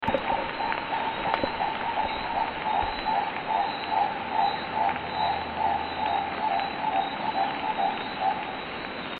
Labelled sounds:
Purple-crested Turaco (Gallirex porphyreolophus)
- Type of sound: song
- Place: Dlinza Forest Nature Reserve, Kwazulu-Natal, South Africa
- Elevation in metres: 550
- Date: 2018-12-28 06:50